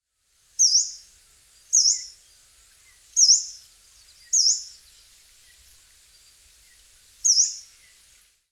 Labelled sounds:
Yellow-browed Warbler (Phylloscopus inornatus)
- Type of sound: call
- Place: Doi Pha Hom Pok National Park (near Pong Nam Ron), Fang District, Chiang Mai, Thailand
- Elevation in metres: 1600
- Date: 2016-03-03 08:30